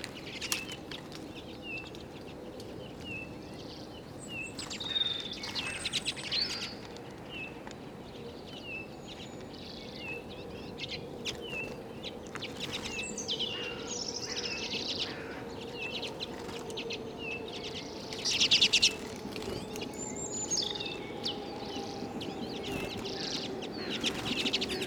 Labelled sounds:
Common Redpoll (Acanthis flammea)